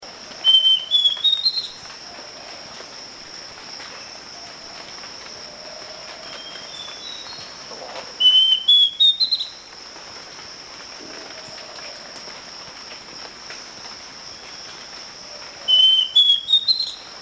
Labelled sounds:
Northern Chestnut-tailed Antbird (Sciaphylax castanea)
- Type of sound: song
- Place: Allpahuayo-Mishana Reserve, Loreto, Peru
- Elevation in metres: 120
- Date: 2004-08-18